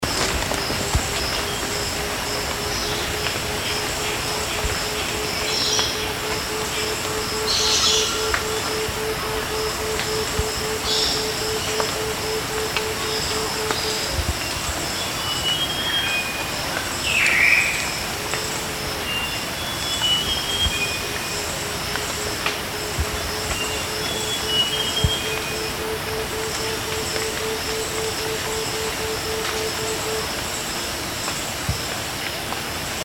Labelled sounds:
Stephan's Emerald Dove (Chalcophaps stephani)
- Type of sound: song
- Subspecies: stephani
- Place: Varirata National Park, National Capital District, Papua New Guinea
- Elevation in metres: 750
- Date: 2006-12-30 09:07
- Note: Id? Not seen. Ref.: NK (A 15-21)